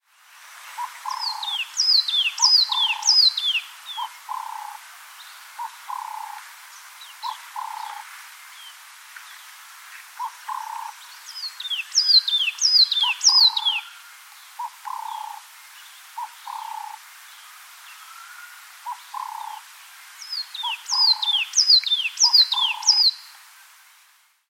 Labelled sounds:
Golden-breasted Bunting (Emberiza flaviventris)
- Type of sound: song
- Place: Shaw Park, Bathurst District, Eastern Cape, South Africa
- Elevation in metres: 70
- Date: 2016-11-11 07:32
- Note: Male calling from open perch